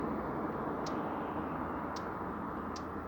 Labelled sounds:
Eurasian Blackcap (Sylvia atricapilla)
- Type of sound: call
- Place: Szczucin, Małopolskie, Poland
- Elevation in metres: 170
- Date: 2021-09-09 07:00